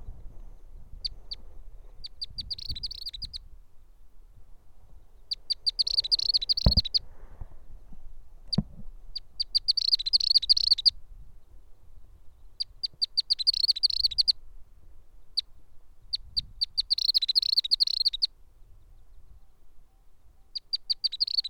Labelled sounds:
Buff-winged Cinclodes (Cinclodes fuscus)
- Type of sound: song